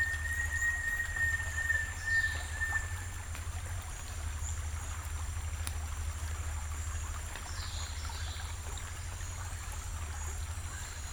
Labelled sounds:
Streak-chested Antpitta (Hylopezus perspicillatus)
- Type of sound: song